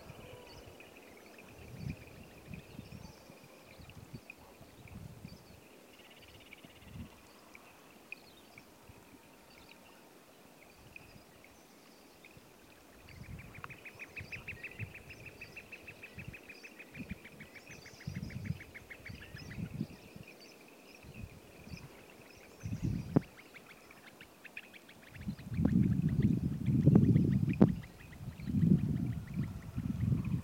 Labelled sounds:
Jameson's Snipe (Gallinago jamesoni)